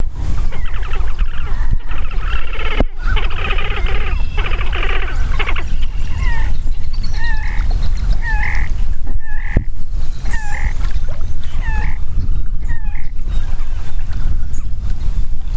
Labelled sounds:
Horned Grebe (Podiceps auritus)
- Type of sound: Multiple vocalizations by courting couple
- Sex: female, male
- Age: adult
- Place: Gladstone Bay Campground (near Gladstone), Delta County, Michigan, United States
- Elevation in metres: 180
- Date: 2023-04-29 08:30
- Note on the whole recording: Unmodified recording. Six Horned Grebes present not far offshore, one pair putting heads and necks together and moving together in an elaborate bow while vocalizing. Another pair was nearby, but not performing. Two other Horned Grebes present and swimming independently. Birds were in breeding plumage. There were no flight displays and the birds stayed above water longer than grebes usually do